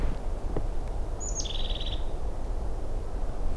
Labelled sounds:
European Crested Tit (Lophophanes cristatus)
- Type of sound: call, song
- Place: WANNE Eglise (near Trois-Ponts), Liège, Région Wallonne, Belgium
- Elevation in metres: 480
- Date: 2023-02-15 11:00